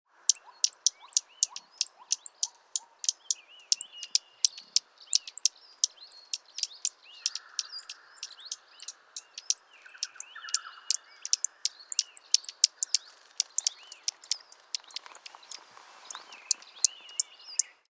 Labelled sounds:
Patagonian Sierra Finch (Phrygilus patagonicus)